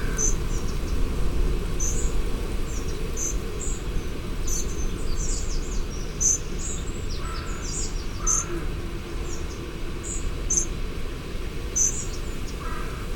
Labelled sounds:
Spotted Flycatcher (Muscicapa striata)